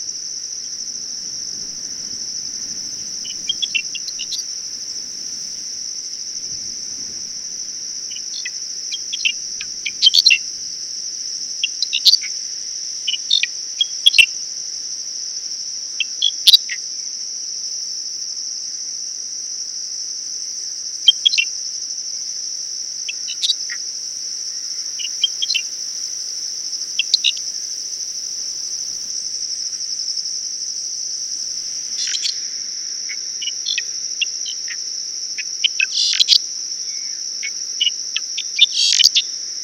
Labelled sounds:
Brown Songlark (Cincloramphus cruralis)
- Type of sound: song